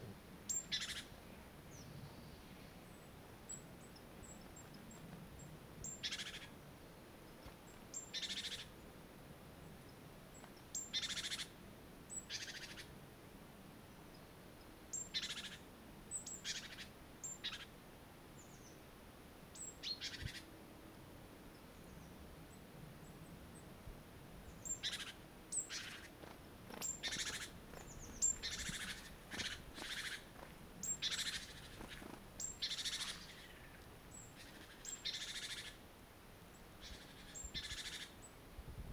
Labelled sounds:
Great Tit (Parus major)
- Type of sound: call
- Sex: female, male
- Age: adult
- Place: Arrondissement de Gap (near Rambaud), Hautes-Alpes, Provence-Alpes-Côte d'Azur, France
- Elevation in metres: 1100
- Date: 2023-03-09 14:00
- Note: Cris territoriaux du couple excité, bruissements d'ailes